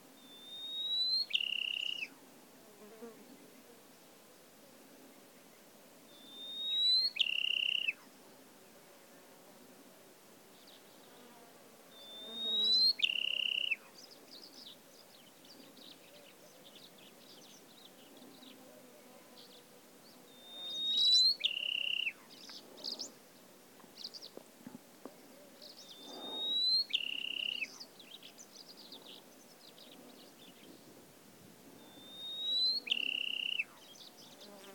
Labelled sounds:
African Rock Pipit (Anthus crenatus)
- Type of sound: song